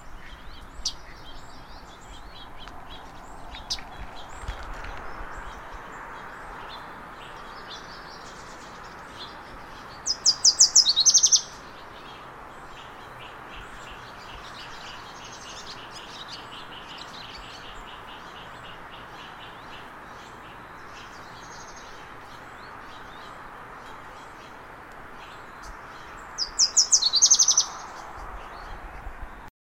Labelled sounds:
American Yellow Warbler (Setophaga aestiva)
- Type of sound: song